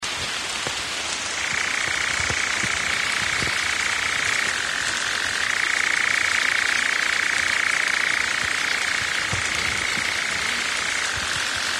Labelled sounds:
European Nightjar (Caprimulgus europaeus)
- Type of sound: song
- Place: Danstrup Hegn, Denmark
- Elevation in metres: 60
- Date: 1993-06-19 22:45
- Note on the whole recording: Natural. Probably same individual recorded on 28 June. Tape ref. LXXB 56-63